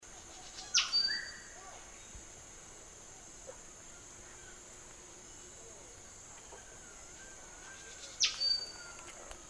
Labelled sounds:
Black Thicket Fantail (Rhipidura maculipectus)
- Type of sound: song
- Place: Brown River area, near Port Moresby, Papua New Guinea
- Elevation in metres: 20
- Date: 2009-07-02 11:00